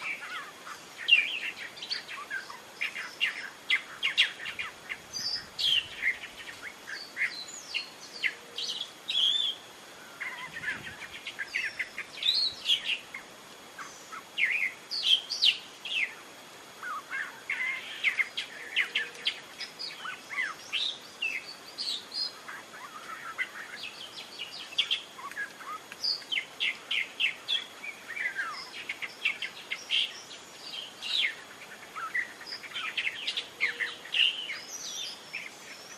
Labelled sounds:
Long-tailed Mockingbird (Mimus longicaudatus)